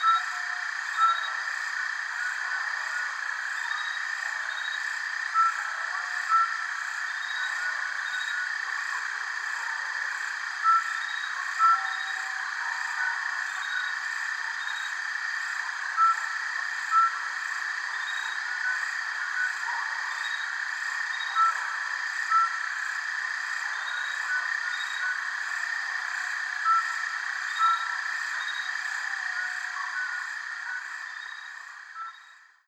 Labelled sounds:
Mountain Scops Owl (Otus spilocephalus)
- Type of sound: song